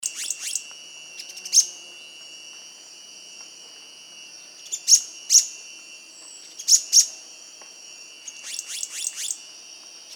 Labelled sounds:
Black-naped Monarch (Hypothymis azurea)
- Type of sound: song
- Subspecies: consobrina
- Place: Teupah Selatan, Kabupaten Simeulue, Aceh, Indonesia
- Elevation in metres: 60
- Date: 2019-08-31 06:19